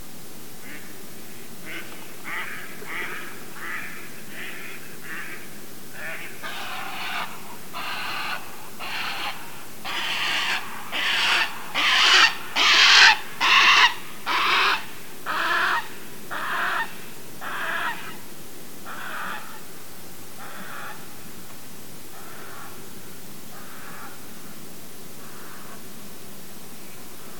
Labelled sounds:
Grey Heron (Ardea cinerea)
- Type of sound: nocturnal flight call
- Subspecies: cinerea
- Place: IJsselstein, IJsselstein, Utrecht, Netherlands
- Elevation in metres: 0
- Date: 2021-03-30 00:56